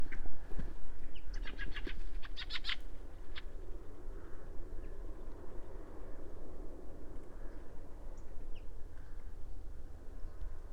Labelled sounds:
Fieldfare (Turdus pilaris)
- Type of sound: call
- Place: Ryedale District (near Helperthorpe), North Yorkshire, England, United Kingdom
- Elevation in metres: 90
- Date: 2016-12-04 07:56